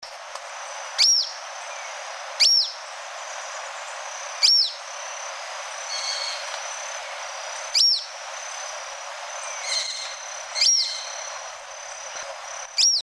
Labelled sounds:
Social Flycatcher (Myiozetetes similis)
- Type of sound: song
- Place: Parauapebas, Para, Brazil
- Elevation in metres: 440
- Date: 2011-08-27 10:30